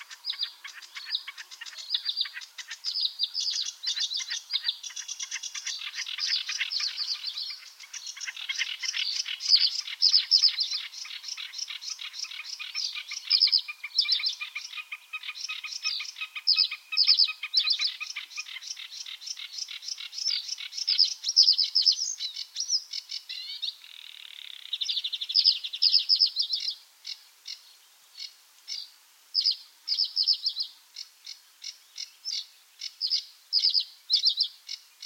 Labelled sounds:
Sedge Warbler (Acrocephalus schoenobaenus)
- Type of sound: song